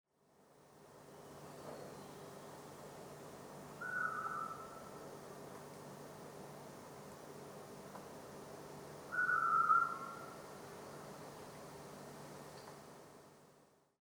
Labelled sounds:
Indian Cuckoo (Cuculus micropterus)
- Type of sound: dawn song
- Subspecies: micropterus
- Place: Tianlin Community, Shanghai, China
- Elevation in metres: 10
- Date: 2022-07-02 04:14